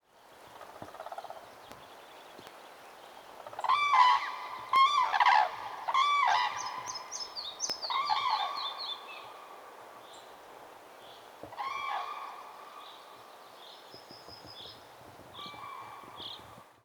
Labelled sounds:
Common Crane (Grus grus)
- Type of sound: call
- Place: Kalana, Hiiumaa vald, Hiiu County, Estonia
- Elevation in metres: 30
- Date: 2023-05-16 10:30